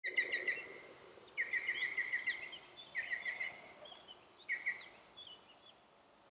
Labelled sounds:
European Green Woodpecker (Picus viridis)
- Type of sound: song
- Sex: male
- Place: Riazzino, Locarno, Ticino, Switzerland
- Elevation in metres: 200
- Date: 2017-06-19 09:00